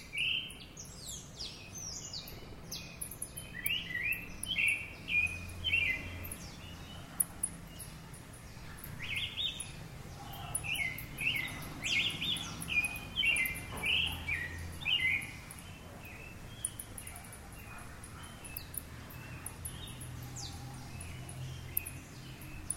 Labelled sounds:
Black-billed Thrush (Turdus ignobilis)
- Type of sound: dawn song